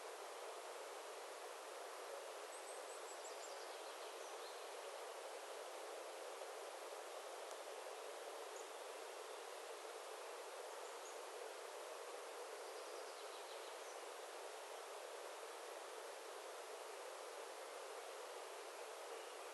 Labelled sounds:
Common Cuckoo (Cuculus canorus)